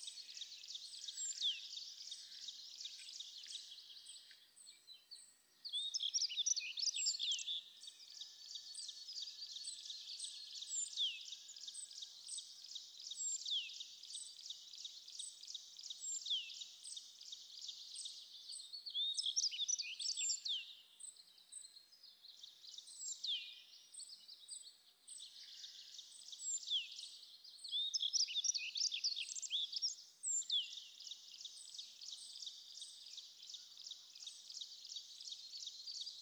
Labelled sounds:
Yellow-throated Bunting (Emberiza elegans)
- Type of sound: song